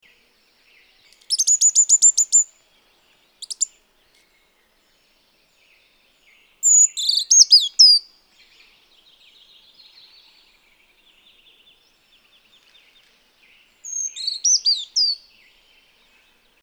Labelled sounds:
Brown Creeper (Certhia americana)
- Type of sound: call, song
- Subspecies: montana
- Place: Black Mountain, Conejos Co., Colorado, United States
- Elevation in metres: 3250
- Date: 2012-06-30 05:55